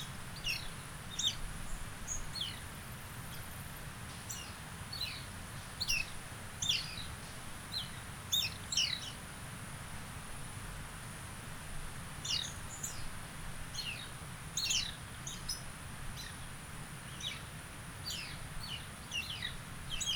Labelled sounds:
Golden-collared Manakin (Manacus vitellinus)